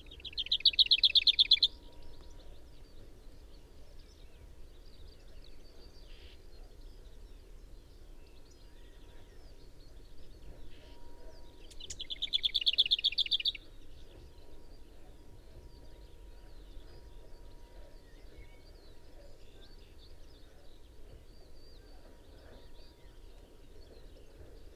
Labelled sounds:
Lesser Whitethroat (Curruca curruca)
- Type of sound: song